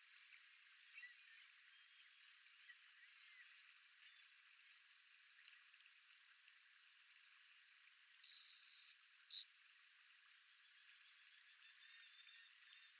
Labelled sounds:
Savannah Sparrow (Passerculus sandwichensis)
- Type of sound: song